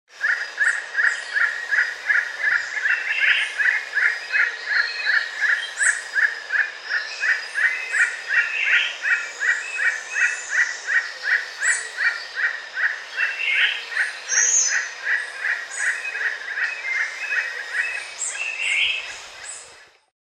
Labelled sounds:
Groove-billed Toucanet (Aulacorhynchus sulcatus)
- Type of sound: song
- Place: Paria peninsula hills, Sucre, Venezuela
- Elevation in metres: 600
- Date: 1994-04-01
- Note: ID certainty 100%. (Archiv. tape 9 side A track 11 seq. A)